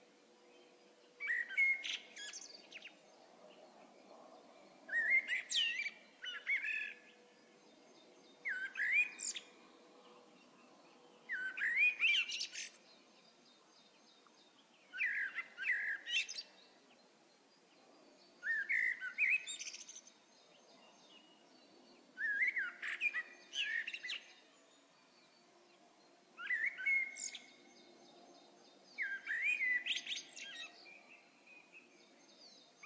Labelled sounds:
Common Blackbird (Turdus merula)
- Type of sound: song